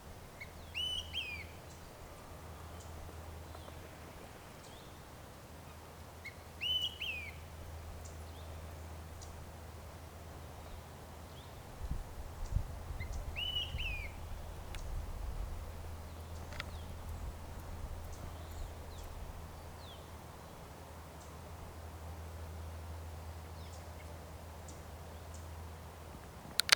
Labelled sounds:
Olive-sided Flycatcher (Contopus cooperi)
- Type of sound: song